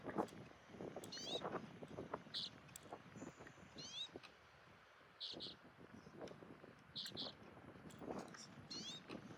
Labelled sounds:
Arctic Redpoll (Acanthis hornemanni)
- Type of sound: call
- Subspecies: hornemanni
- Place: Hollandstoun, North Ronaldsay, Orkney, Scotland, United Kingdom
- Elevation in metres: 10
- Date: 2022-10-28 11:00